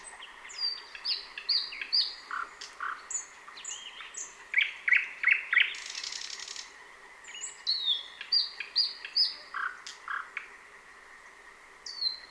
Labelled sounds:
Thrush Nightingale (Luscinia luscinia)
- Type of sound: song
- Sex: male
- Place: Sobibór Forest, Włodawa, włodawski, lubelskie, Poland
- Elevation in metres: 170
- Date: 2021-05-12 20:40
- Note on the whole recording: such as: XC697574